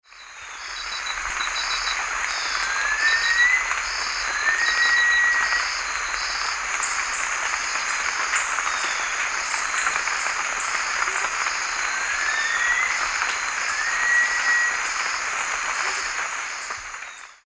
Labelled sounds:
Barred Puffbird (Nystalus radiatus)